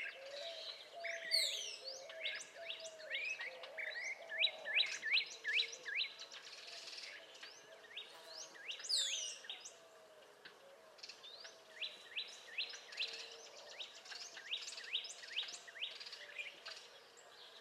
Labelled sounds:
Rose-throated Becard (Pachyramphus aglaiae)
- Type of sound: call